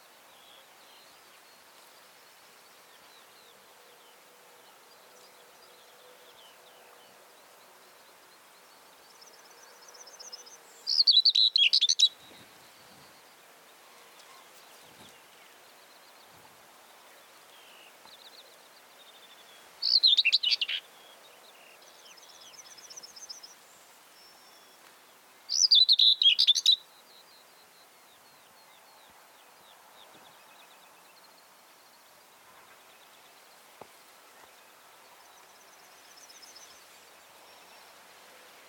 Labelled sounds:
Common Whitethroat (Curruca communis)
- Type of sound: song